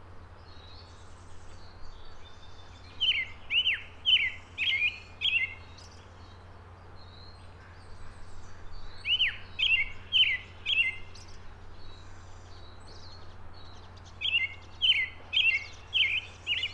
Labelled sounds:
American Robin (Turdus migratorius)
- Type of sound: song